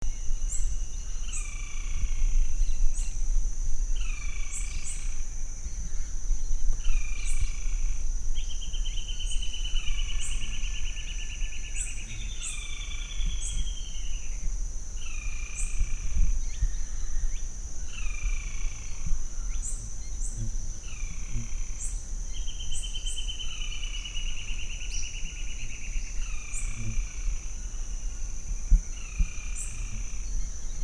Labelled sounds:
White-shouldered Tanager (Loriotus luctuosus)
- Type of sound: call
- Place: Ramal Icuriã, Assis Brasil, Acre, Brazil
- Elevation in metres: 320
- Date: 2013-06-26 07:30